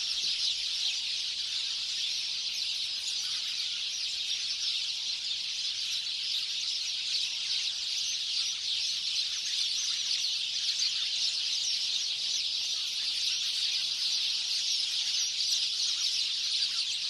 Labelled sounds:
Spanish Sparrow (Passer hispaniolensis)